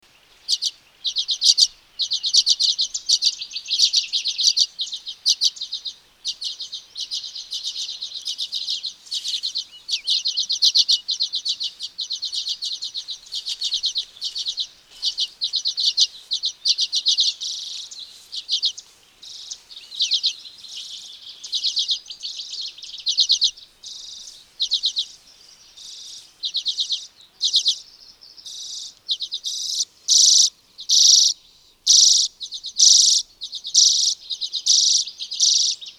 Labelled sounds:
Arctic Redpoll (Acanthis hornemanni)
- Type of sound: song
- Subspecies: exilipes
- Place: Pilgrim River Bridge, Kougarok Road, Nome Census Area, Alaska, United States
- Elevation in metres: 70
- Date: 2013-06-04 11:30
- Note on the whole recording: Natural vocalizations; songs from a large flock (~30 birds) perched in a tall copse of poplar trees right off a large river and surrounded by a dense willow carr. At least half of these birds (including the majority of the ones vocalizing) were visually confirmed as Hoaries, and I saw no Commons in the flock, but I can't say with certainty that there weren't any